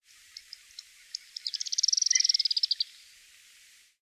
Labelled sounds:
Cream-winged Cinclodes (Cinclodes albiventris)
- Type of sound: song
- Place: Junin Lake, Junín, Peru
- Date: 2008-08-01 07:15
- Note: ID certainty 100%. (Archiv. tape 535 side A track 36 seq. A)